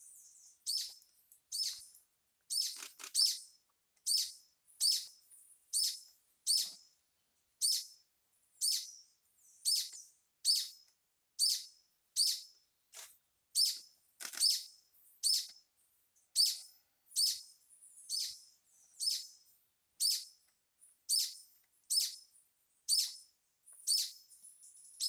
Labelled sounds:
Golden-crowned Flycatcher (Myiodynastes chrysocephalus)